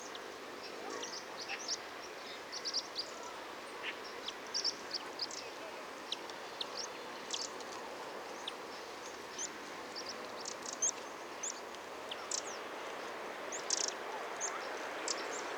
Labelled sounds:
European Greenfinch (Chloris chloris)
- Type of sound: call, flight call
- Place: Herblay, Val-d'Oise, Île-de-France, France
- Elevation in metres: 20
- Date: 2020-11-28 08:00